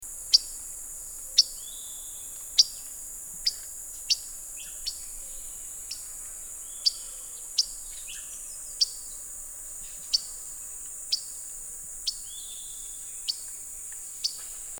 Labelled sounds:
Northern Waterthrush (Parkesia noveboracensis)
- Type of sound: call
- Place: Rincon, Puntarenas, Costa Rica
- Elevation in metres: 0
- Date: 2011-02-06 17:00